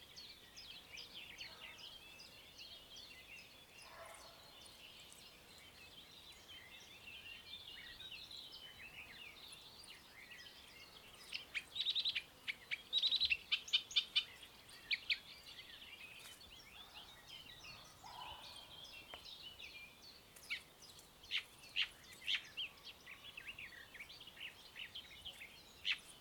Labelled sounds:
Marsh Warbler (Acrocephalus palustris)
- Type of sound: song